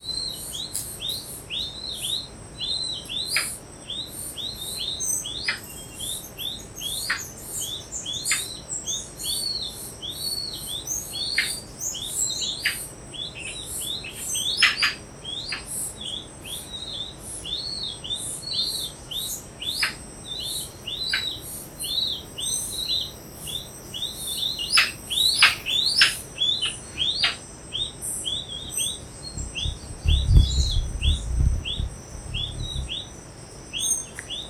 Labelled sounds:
Sickle-winged Guan (Chamaepetes goudotii)
- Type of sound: song
- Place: Avistamiento de aves Doña Dora - km 55, Dagua, Valle del Cauca, Colombia
- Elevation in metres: 1300
- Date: 2024-04-05 18:30